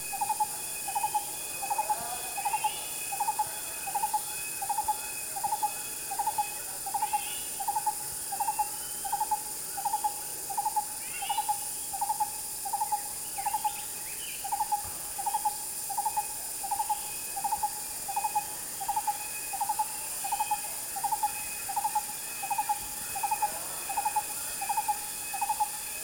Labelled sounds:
Green-eared Barbet (Psilopogon faiostrictus)
- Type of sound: song
- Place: Unmarked Fire Trail, Sakaerat Environmental Research Station, Thailand
- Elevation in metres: 450
- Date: 2014-03-11 09:00
- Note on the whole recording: One in big tree, along road through dry, semi-evergreen forest above park HQ at 450m